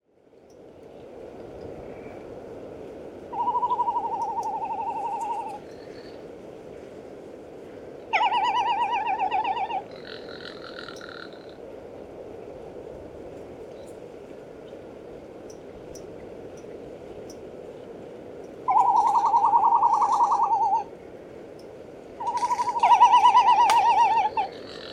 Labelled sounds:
Great Frigatebird (Fregata minor)
- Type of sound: song
- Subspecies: palmerstoni
- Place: Tuamotus Islands, The Tuamotu and Gambier Islands, France
- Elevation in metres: 0
- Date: 2021-01-23 09:30